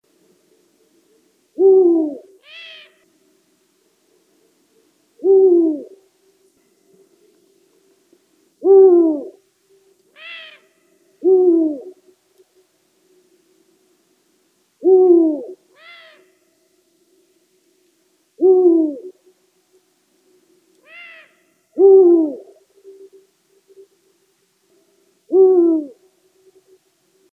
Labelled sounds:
Eurasian Eagle-Owl (Bubo bubo)
- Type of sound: call
- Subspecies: bubo
- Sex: female, male
- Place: Gmina Stary Brus (near Kołacze), włodawski, lubelskie, Poland
- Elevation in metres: 160
- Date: 2019-03-23 18:30
- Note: Female begging for food in the background